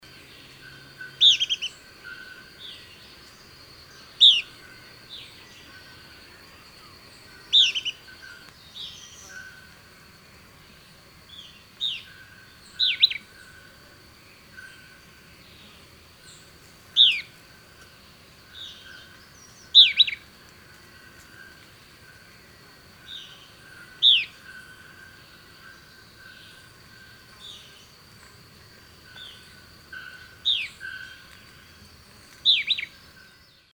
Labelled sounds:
Euler's Flycatcher (Lathrotriccus euleri)
- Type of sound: call, song
- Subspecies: euleri
- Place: Estrada da Graciosa, Paraná state, Brazil
- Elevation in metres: 875
- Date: 2002-12-02 09:27
- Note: Montane forest. Two birds, one on either side of the track. This is Call B in our DVD-ROM 'Birds of Brazil'